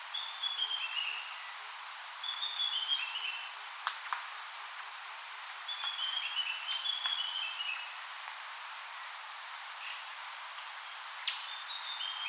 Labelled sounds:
Sharpe's Akalat (Sheppardia sharpei)
- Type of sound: song
- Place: Dibililo camp, Mafwemiro forest, Mpwapwa, Dodoma Region, Tanzania
- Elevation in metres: 1972
- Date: 2019-06-12 07:15